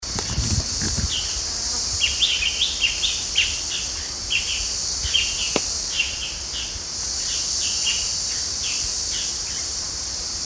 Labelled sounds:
Long-tailed Triller (Lalage leucopyga)
- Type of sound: call
- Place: mid Baranaigasi Ridge, Makira, Solomon Islands
- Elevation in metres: 550
- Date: 2006-12-04 11:40
- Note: Tape ref. A 137-139